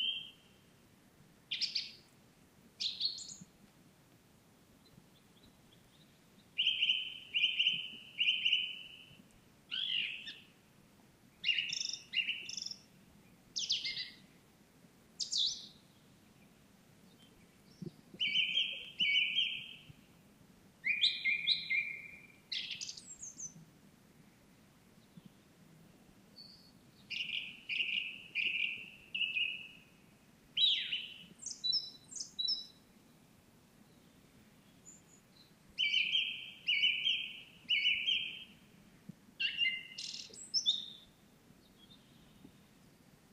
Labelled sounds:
Song Thrush (Turdus philomelos)
- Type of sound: song